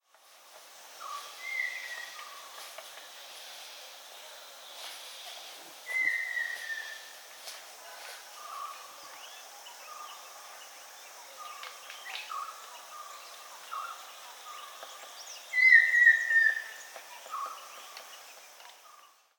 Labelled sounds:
Stork-billed Kingfisher (Pelargopsis capensis)
- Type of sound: call
- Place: Pooyamkutty, Ernakulam, Kerala, India
- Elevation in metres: 60
- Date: 2018-03-12 09:30